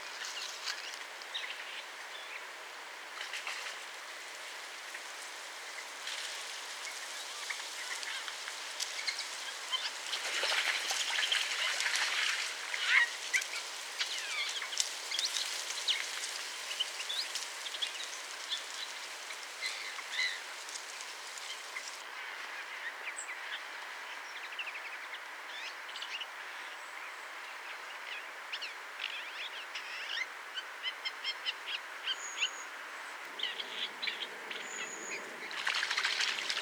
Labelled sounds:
Eurasian Jay (Garrulus glandarius)